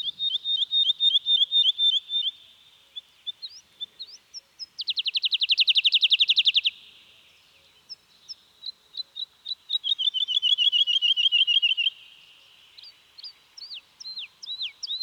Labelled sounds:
Woodlark (Lullula arborea)
- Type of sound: song